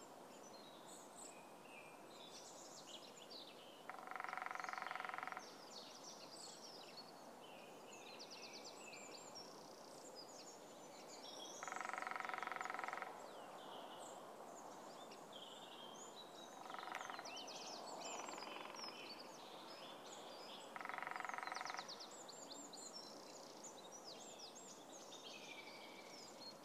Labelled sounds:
Lesser Spotted Woodpecker (Dryobates minor)